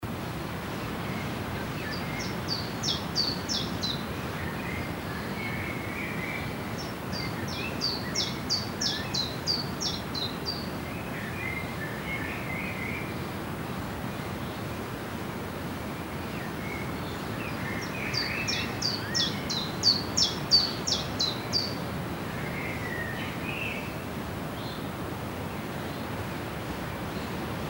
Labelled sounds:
Common Chiffchaff (Phylloscopus collybita)
- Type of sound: song
- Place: Hallands Väderö, Sweden
- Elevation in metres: 10
- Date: 2009-05-28 17:30